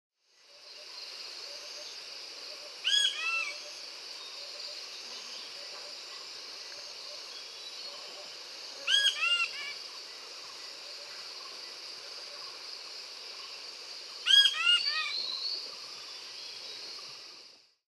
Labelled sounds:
Crimson-winged Woodpecker (Picus puniceus)
- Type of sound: call
- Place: Base of new road to Fraser's Hill. The Gap, Pahang, Malaysia
- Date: 2014-05-28 08:00